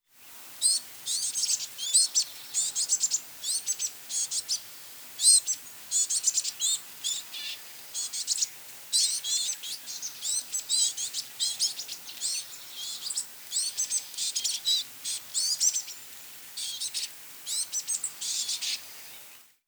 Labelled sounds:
Mountain Chickadee (Poecile gambeli)
- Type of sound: call
- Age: juvenile
- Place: Palomar County Park, Palomar Mountain, San Diego County, California, United States
- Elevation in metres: 1700
- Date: 2023-06-24 08:29
- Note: a juvenile in a flock